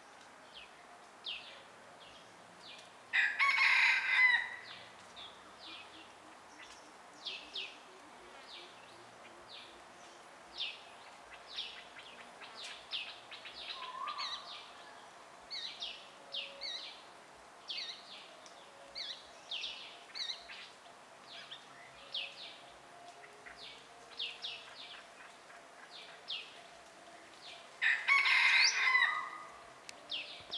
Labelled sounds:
Red Junglefowl (Gallus gallus)